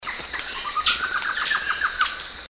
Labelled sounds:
Western Nicator (Nicator chloris)
- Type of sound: song
- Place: N16 between Ekondo Titi and Mundemba, Cameroon
- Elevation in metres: 100
- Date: 2012-03-29